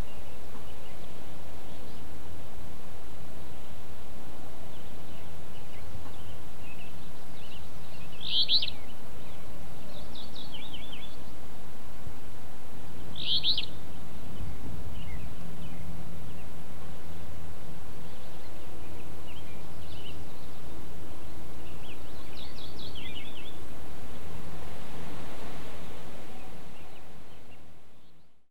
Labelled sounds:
Alder Flycatcher (Empidonax alnorum)